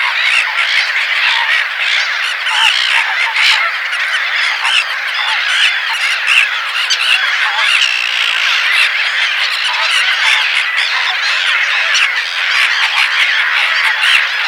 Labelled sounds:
Common Tern (Sterna hirundo)